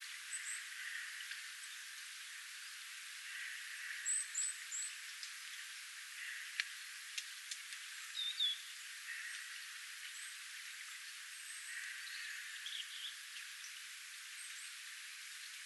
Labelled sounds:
Goldcrest (Regulus regulus)
- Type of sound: call
- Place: Siebentischwald, Augsburg, Bavarian Swabia, Bavaria, Germany
- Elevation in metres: 500
- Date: 2014-08-28 08:00